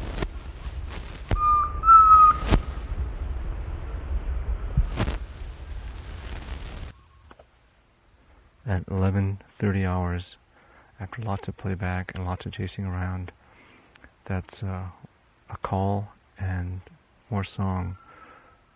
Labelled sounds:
Elusive Antpitta (Grallaria eludens)